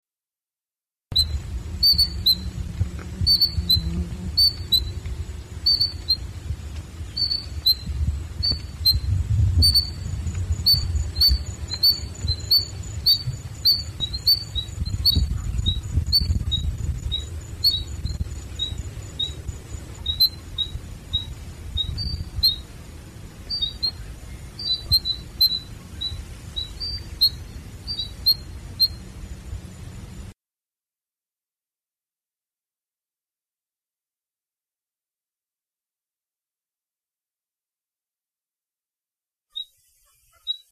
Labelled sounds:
Dwarf Tinamou (Taoniscus nanus)
- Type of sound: call
- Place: Brasília, Taguatinga, DF, Brazil
- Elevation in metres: 960
- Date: 1994-02-20 07:30
- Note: Near Highway that crossing Taguatinga,, DF